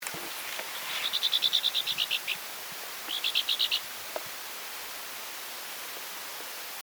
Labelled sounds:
Short-billed Miner (Geositta antarctica)
- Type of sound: song
- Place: Laguna La Ascension, Meseta Lago Buenos Aires, Santa Cruz, Argentina
- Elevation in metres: 1400
- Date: 2018-03-17 10:00
- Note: Part of a small flock, about 50ft away on edge of lagoon, foraging